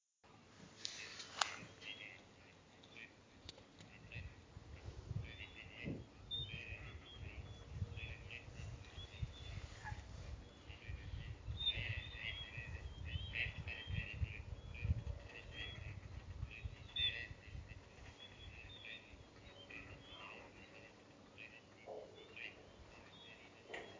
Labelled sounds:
Gadwall (Mareca strepera)
- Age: adult
- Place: Comines-Warneton, Hainaut, Wallonie, Belgium
- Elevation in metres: 10
- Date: 2021-01-31 10:00
- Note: J'ai filmé la scène avec mon appareil photo et j'ai ensuite séparé le son afin d'en ôter le bruit de fond